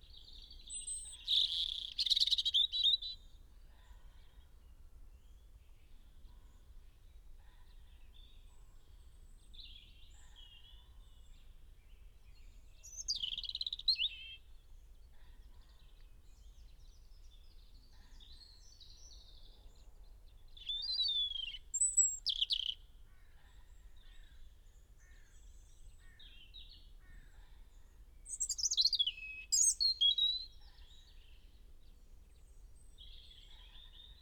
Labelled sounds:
European Robin (Erithacus rubecula)
- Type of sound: song